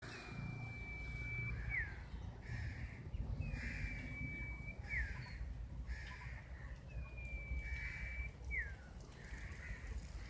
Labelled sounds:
Common Iora (Aegithina tiphia)
- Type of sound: song
- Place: IIT Guwahati Helipad (near Guwahati), Kamrup, Assam, India
- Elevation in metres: 60
- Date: 2019-07-05 09:30
- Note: The typical song is a signature sound of Common Iora